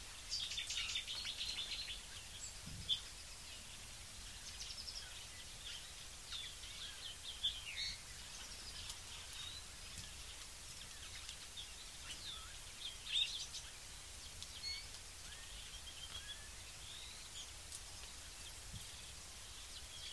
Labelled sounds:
Common Linnet (Linaria cannabina)